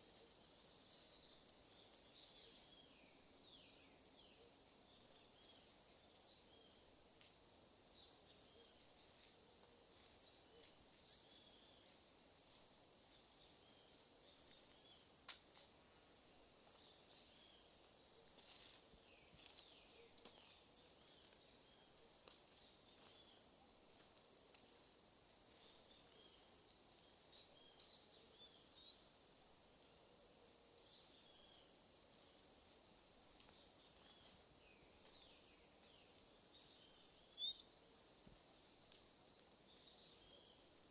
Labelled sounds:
Black-backed Tanager (Stilpnia peruviana)
- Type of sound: call